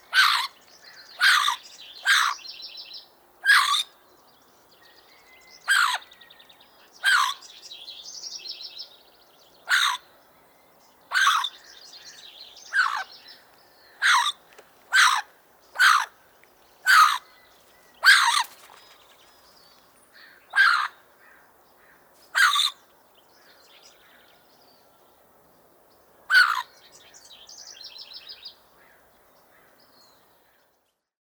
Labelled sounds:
Black-throated Magpie-Jay (Calocitta colliei)
- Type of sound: call